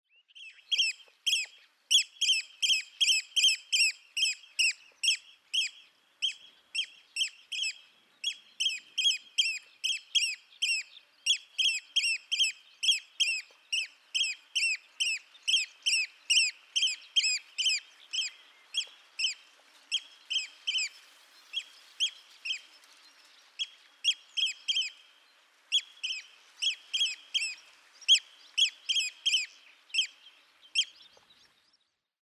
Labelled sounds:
Eurasian Oystercatcher (Haematopus ostralegus)
- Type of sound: call
- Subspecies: longipes
- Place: Korgalzhyn region, Akmola, Kazakhstan
- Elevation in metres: 320
- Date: 2013-06-14 14:00